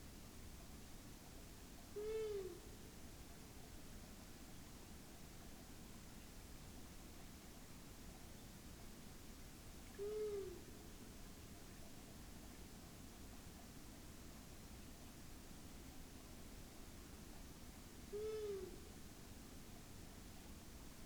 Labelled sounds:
Long-eared Owl (Asio otus)